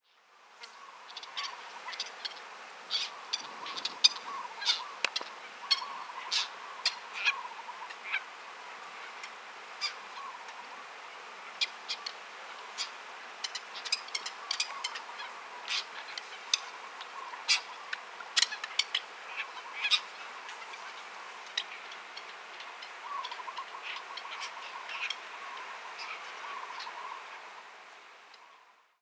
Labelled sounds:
White-tailed Tropicbird (Phaethon lepturus)
- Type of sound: call
- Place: Round Island, Mauritius
- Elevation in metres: 220
- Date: 2013-06-06 12:00